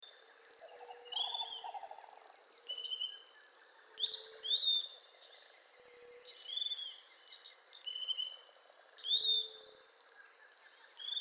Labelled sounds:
Green Ibis (Mesembrinibis cayennensis)
- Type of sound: call
- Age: adult
- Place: RN Chuchini, Beni Department, Bolivia
- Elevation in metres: 150
- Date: 2021-11-08 05:32
- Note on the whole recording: not seen; calls at dawn from near river in varzea forest; interval shortened at 2:43